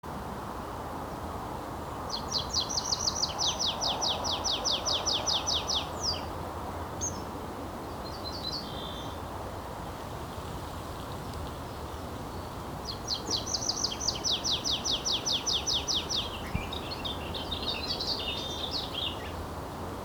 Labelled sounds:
Tree Pipit (Anthus trivialis)
- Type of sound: song
- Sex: male
- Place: Cheboksary, gorod Cheboksary, Chuvashia, Russian Federation
- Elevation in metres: 150
- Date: 2015-05-31 10:30